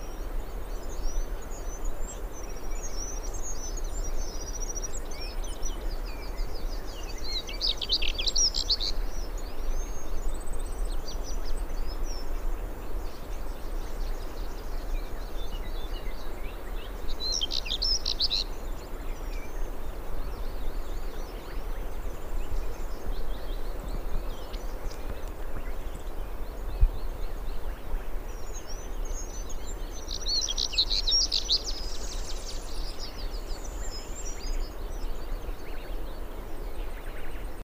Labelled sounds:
African Stonechat (Saxicola torquatus)
- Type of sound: song